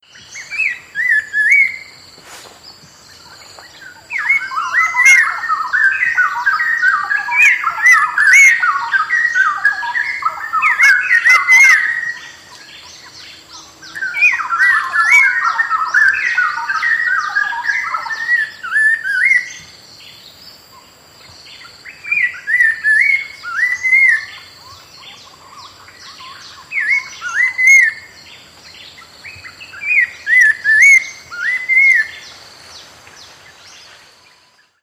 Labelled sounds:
Abbott's Babbler (Malacocincla abbotti)
- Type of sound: song
- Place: Ketam Quarry, Singapore
- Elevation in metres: 0
- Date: 2019-02-23 09:00